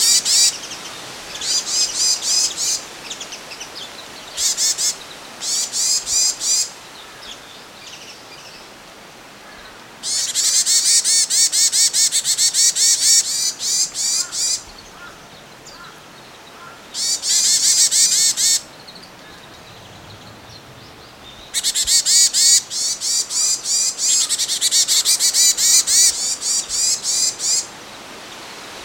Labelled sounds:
Varied Tit (Sittiparus varius)
- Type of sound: call
- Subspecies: varius
- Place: Jeolmul Natural Recreation Forest, Jeju-do, South Korea
- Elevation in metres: 550
- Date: 2016-08-29 08:00